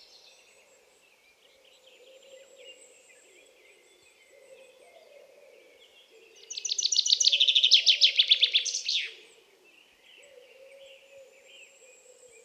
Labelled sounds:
Common Chaffinch (Fringilla coelebs)
- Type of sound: song